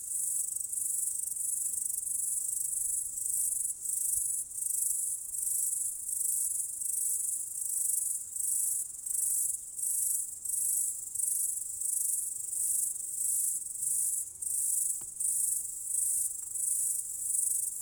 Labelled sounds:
Calabrian Green Bush-cricket (Tettigonia silana)
- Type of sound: calling song